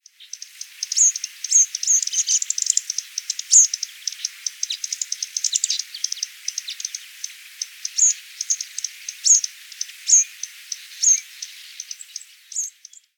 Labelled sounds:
Neddicky (Cisticola fulvicapilla)
- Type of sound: call
- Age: adult
- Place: City of Matlosana (near Klerksdorp), Southern DC, North West, South Africa
- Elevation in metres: 1300
- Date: 2020-03-10 16:00
- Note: Clicking call from thornveld